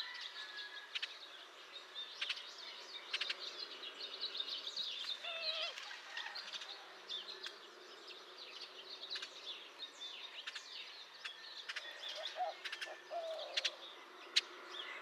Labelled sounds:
Hooded Oriole (Icterus cucullatus)
- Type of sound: call